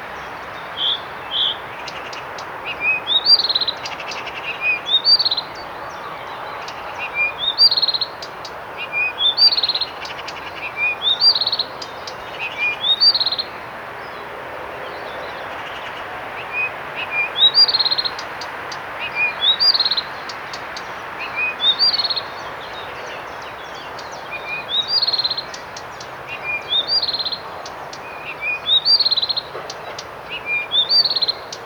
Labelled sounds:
Blyth's Reed Warbler (Acrocephalus dumetorum)
- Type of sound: song